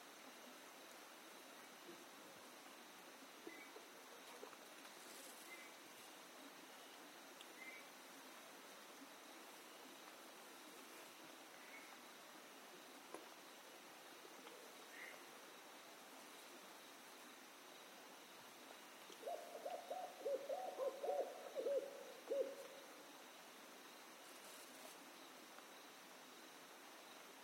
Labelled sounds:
Fulvous Owl (Strix fulvescens)